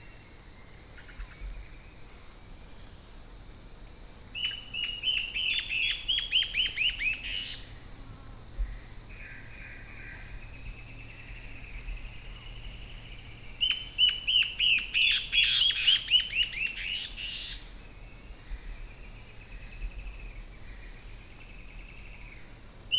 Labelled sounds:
Peruvian Warbling Antbird (Hypocnemis peruviana)
- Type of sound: song